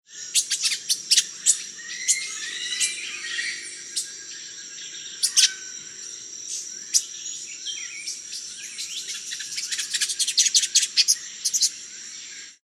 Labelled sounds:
Scarlet-rumped Tanager (Ramphocelus passerinii)
- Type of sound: call
- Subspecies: passerinii
- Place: La Selva biological station, Heredia, Costa Rica
- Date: 2010-03-13 08:15
- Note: (Background: Red-lored Parrot)